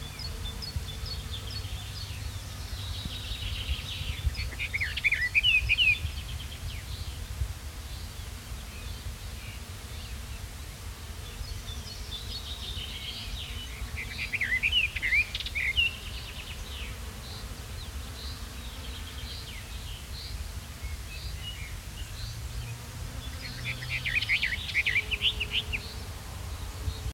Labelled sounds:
Western Orphean Warbler (Curruca hortensis)
- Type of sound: song